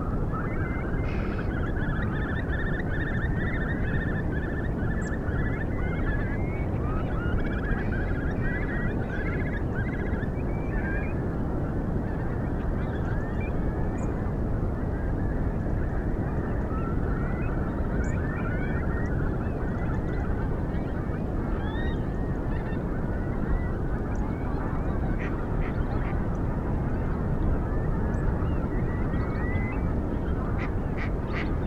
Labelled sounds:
Pink-footed Goose (Anser brachyrhynchus)